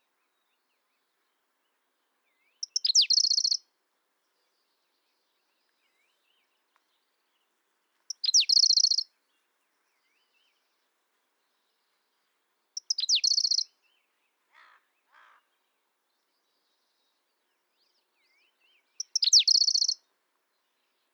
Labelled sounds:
Yellow-streaked Warbler (Phylloscopus armandii)
- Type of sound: song